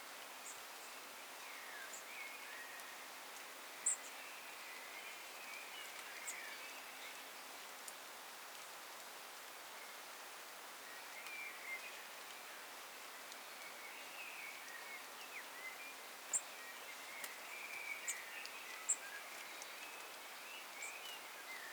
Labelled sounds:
Madeira Firecrest (Regulus madeirensis)
- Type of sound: call
- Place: Madeira, Portugal
- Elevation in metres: 800
- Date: 2016-04-29 15:10